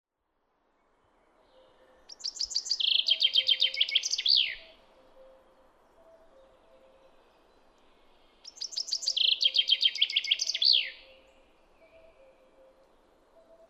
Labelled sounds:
Common Chaffinch (Fringilla coelebs)
- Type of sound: song
- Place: Zwierzyniecki Forest Nature Reserve, Białystok, Podlaskie Voivodeship, Poland
- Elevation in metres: 160
- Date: 2016-05-03 10:00